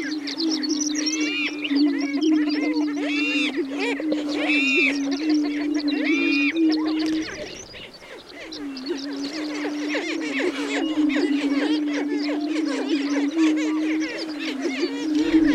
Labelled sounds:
Greater Prairie Chicken (Tympanuchus cupido)